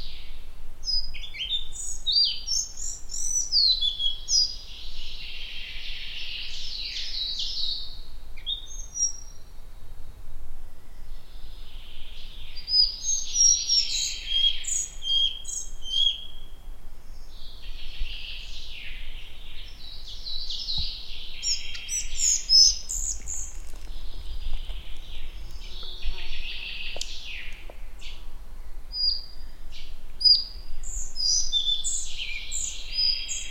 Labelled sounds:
Collared Flycatcher (Ficedula albicollis)